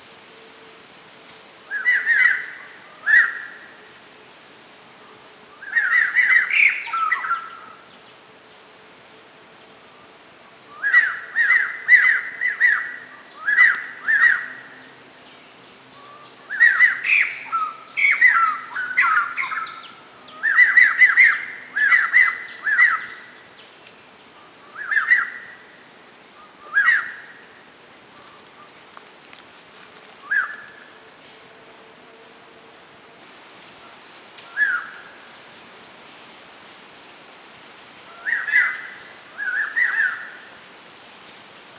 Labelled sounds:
White-crested Laughingthrush (Garrulax leucolophus)
- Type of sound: call
- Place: Chiang Mai, Mueang Chiang Mai District, Chiang Mai, Thailand
- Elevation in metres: 1000
- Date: 1983-02-05 14:50
- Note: Small flock on hill evergreen forest slope